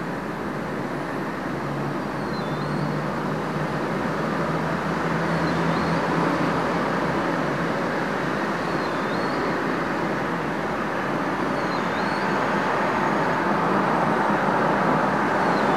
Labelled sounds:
Band-winged Nightjar (Systellura longirostris)
- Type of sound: song